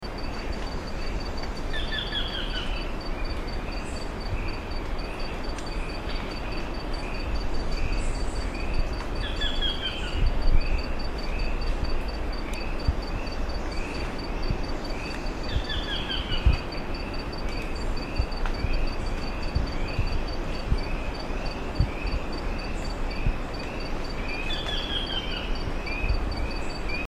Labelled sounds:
Buff-throated Foliage-gleaner (Automolus ochrolaemus)
- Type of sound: song
- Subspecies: ochrolaemus
- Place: Tunnel near Tarapoto, San Martin, Peru
- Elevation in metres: 1000
- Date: 2006-09-26 05:30
- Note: Misty, before first light. Bird not seen